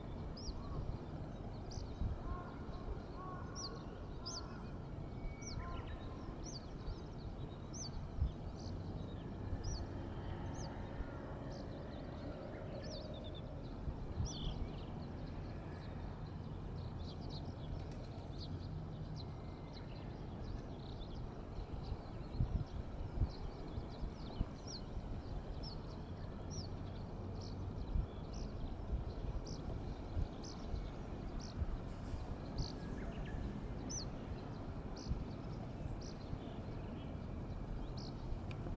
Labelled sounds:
Eurasian Skylark (Alauda arvensis)
- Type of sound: song